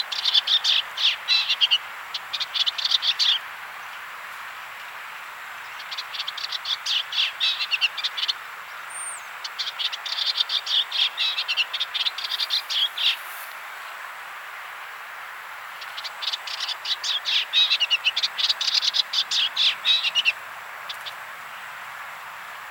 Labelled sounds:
Eastern Olivaceous Warbler (Iduna pallida)
- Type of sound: song